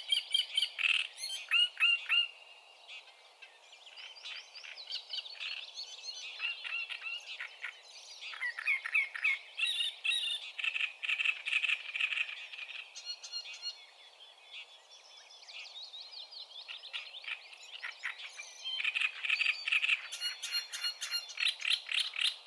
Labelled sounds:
Great Reed Warbler (Acrocephalus arundinaceus)
- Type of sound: song